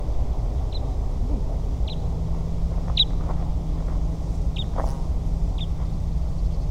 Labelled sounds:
Red Crossbill (Loxia curvirostra)
- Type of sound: flight call
- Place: Rekken, Berkelland, Gelderland, Netherlands
- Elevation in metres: 20
- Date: 2022-10-07 09:00